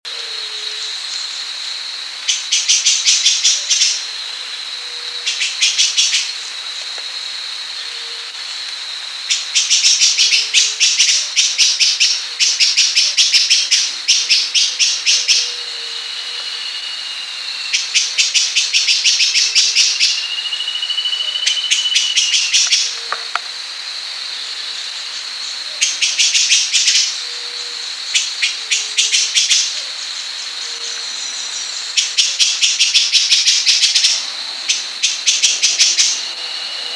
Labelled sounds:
Red-crowned Ant Tanager (Habia rubica)
- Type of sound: song
- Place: fragmento 'do Professor', Londrina, PR, Brazil
- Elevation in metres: 433
- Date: 2008-04-25